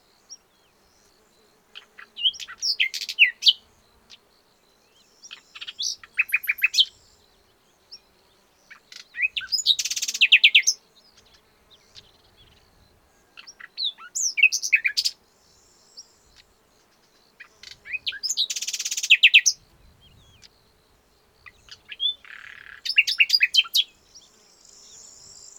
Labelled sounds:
Common Nightingale (Luscinia megarhynchos)
- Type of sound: song